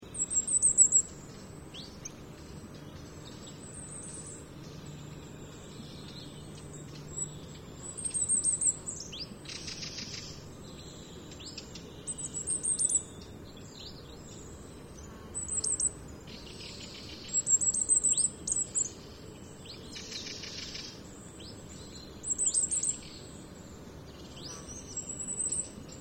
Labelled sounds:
Common Firecrest (Regulus ignicapilla)
- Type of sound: call, song
- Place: Torrent del Castell, PN.Montserrat, Spain
- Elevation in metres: 440
- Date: 2014-10-11 10:22
- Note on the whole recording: In background common chiffchaff (0:17), sardinian warbler (0:94), short-toed treecreeper (1:21)